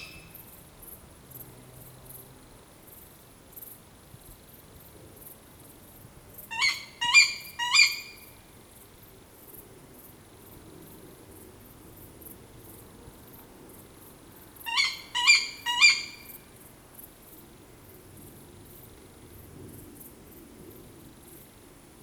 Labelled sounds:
Tawny Owl (Strix aluco)
- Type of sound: alarm call